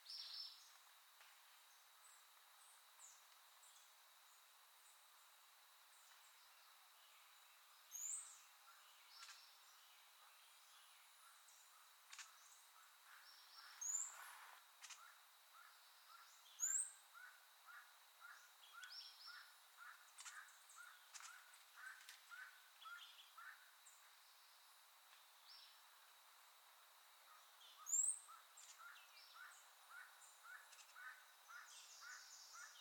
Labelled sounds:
Orange-breasted Fruiteater (Pipreola jucunda)
- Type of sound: call